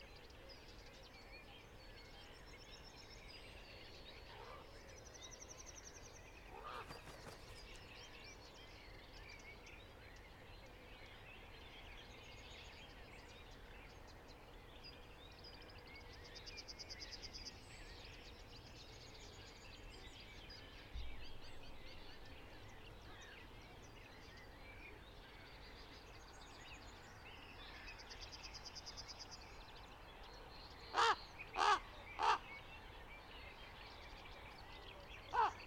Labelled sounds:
Northern Raven (Corvus corax)
- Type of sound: call